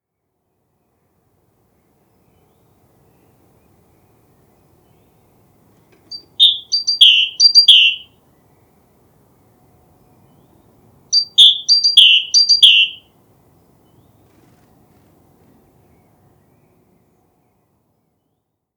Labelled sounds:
Great Tit (Parus major)
- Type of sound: song
- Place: Arnhem, Arnhem, Gelderland, Netherlands
- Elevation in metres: 10
- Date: 2019-03-26 04:52
- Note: the very second he left the nestbox he started singing en flew off